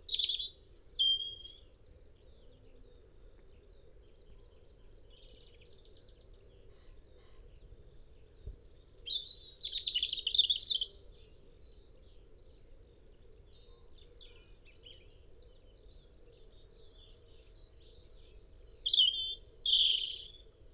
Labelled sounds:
European Robin (Erithacus rubecula)
- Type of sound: song